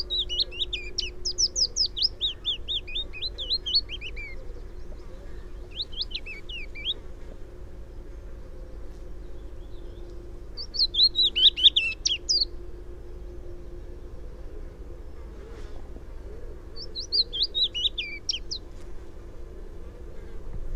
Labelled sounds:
Willow Warbler (Phylloscopus trochilus)